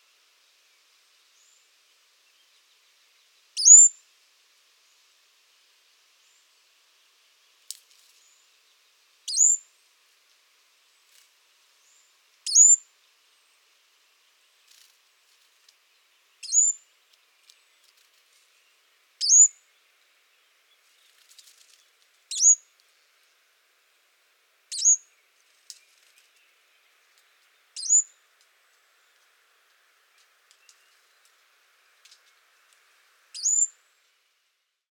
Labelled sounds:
Madeira Firecrest (Regulus madeirensis)